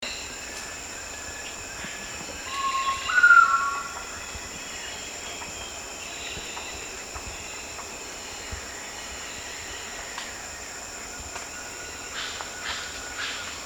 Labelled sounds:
Elusive Antpitta (Grallaria eludens)
- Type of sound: song
- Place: Rio Chandless - Parque Estadual Chandless, Manoel Urbano - Acre, Brazil
- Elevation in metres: 180
- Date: 2019-05-07 06:30